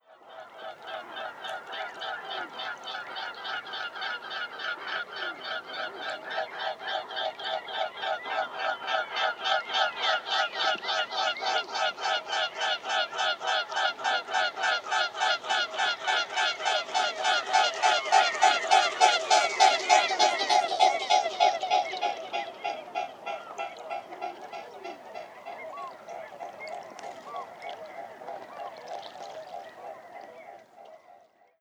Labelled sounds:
Mute Swan (Cygnus olor)
- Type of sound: wing flutter
- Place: Vitskärsudden, Västerbottens län, Sweden
- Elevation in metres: 0
- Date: 2022-04-19 07:00